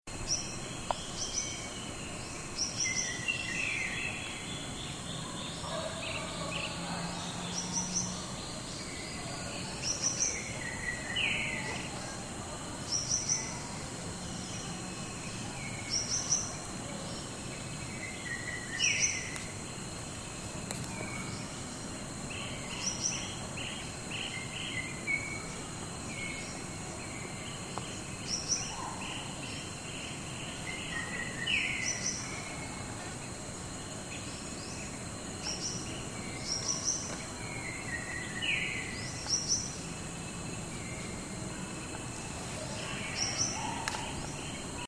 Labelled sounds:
Flaming Sunbird (Aethopyga flagrans)
- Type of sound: call
- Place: Luzon; Laguna Province; Mt. Makiling Forest Reserve, Philippines
- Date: 2010-04-09
- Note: Previously published on AVoCet as AV10848. Certainty: 100%. ID determined by: not specifically indicated; recordist normally sees birds recorded and indicates if any question. GPS: estimate from Google Earth. could be song